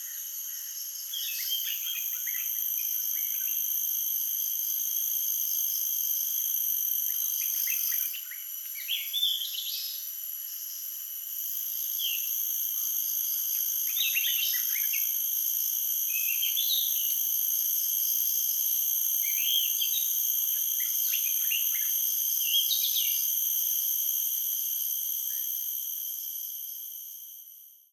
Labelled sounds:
Yellow-rumped Flycatcher (Ficedula zanthopygia)